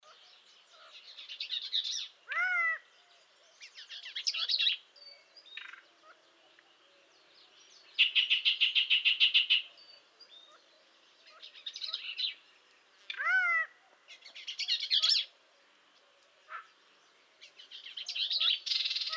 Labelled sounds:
Gambel's Quail (Callipepla gambelii)
- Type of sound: call, song
- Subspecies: gambelii
- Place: San Bernardino National Wildlife Refuge, Cochise County, Arizona, United States
- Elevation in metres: 1100
- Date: 2015-06-07 07:24
- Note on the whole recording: low at the edge of a mesquite bosque, mostly giving advertising calls, but also a few "songs" (e.g., at 2:02 and 7:25) and partial songs